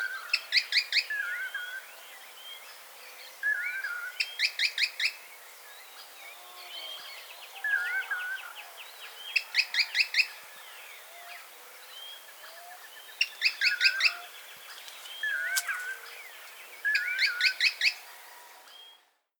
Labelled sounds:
Pearly-vented Tody-Tyrant (Hemitriccus margaritaceiventer)
- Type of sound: call
- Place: Mana Dulce, Cundinamarca, Colombia
- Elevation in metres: 380
- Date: 2020-03-05 09:30